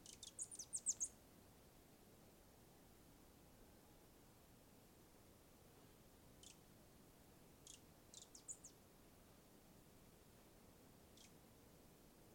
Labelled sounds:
Tyrian Metaltail (Metallura tyrianthina)
- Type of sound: song